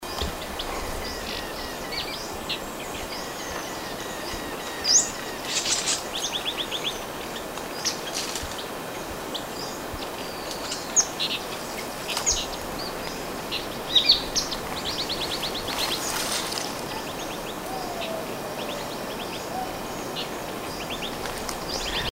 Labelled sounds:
Nepal Fulvetta (Alcippe nipalensis)
- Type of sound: call
- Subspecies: nipalensis
- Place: Tingtibi, Zhemgang, Bhutan
- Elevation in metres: 550
- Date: 2012-11-12 12:30
- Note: Several birds moving in a mixed flock with some Yuhinas